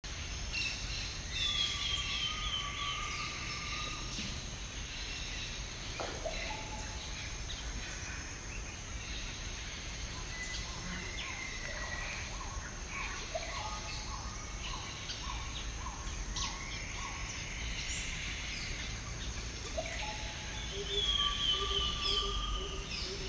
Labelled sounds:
Chestnut-crowned Becard (Pachyramphus castaneus)
- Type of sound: song
- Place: Centro de Investigación y Conservación de Río Los Amigos (CICRA), Peru
- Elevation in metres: 260
- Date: 2018-08-16 07:00